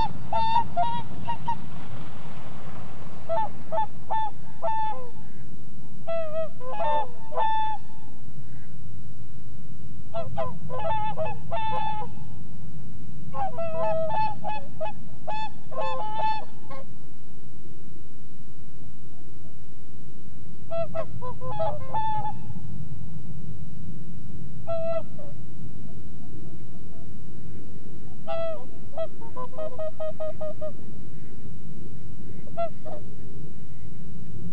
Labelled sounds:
Whooper Swan (Cygnus cygnus)
- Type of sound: nocturnal flight call